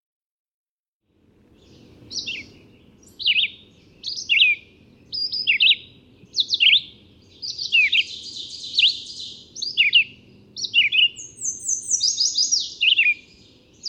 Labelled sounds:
Red-eyed Vireo (Vireo olivaceus)
- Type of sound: song
- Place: Beatton Provincial Park, British Columbia, Canada
- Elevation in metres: 700
- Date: 2018-06-16 06:30